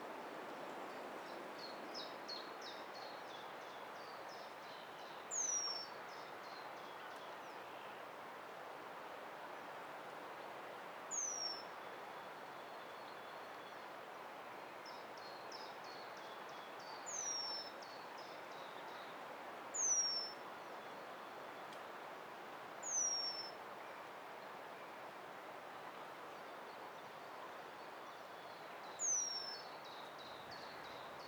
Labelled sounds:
Eurasian Penduline Tit (Remiz pendulinus)
- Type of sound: call